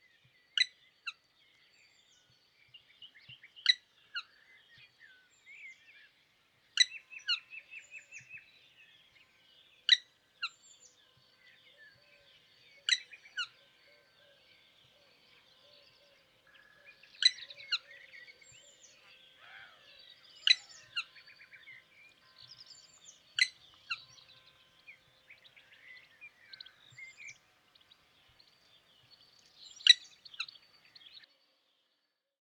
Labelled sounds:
Black Woodpecker (Dryocopus martius)
- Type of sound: call
- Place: Chassey, Côte-d'Or, Bourgogne-Franche-Comté, France
- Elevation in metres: 400
- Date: 2021-04-23 07:00